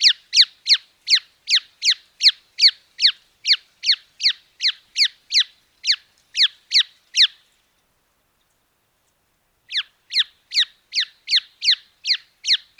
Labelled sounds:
Yellow-plumed Honeyeater (Ptilotula ornata)
- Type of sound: call